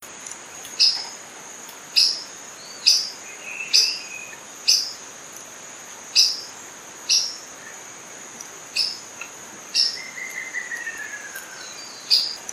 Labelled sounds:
Rufous-breasted Leaftosser (Sclerurus scansor)
- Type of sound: call
- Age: adult
- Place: Silvânia, Goiás, Floresta Nacional de Silvânia., Brazil
- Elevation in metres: 950
- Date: 2022-03-11 11:28